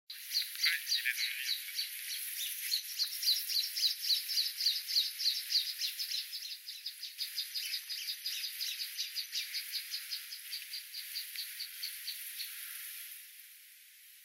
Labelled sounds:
Little Thornbird (Phacellodomus sibilatrix)
- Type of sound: song
- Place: Altos de Chipión, San Justo, Córdoba, Argentina
- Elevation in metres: 70
- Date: 2023-08-04 16:30
- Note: near its nest